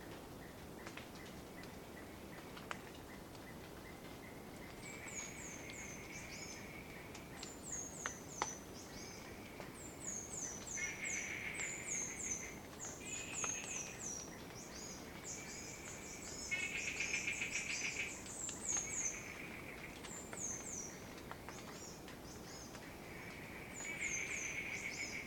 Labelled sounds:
Hooded Mountain Tanager (Buthraupis montana)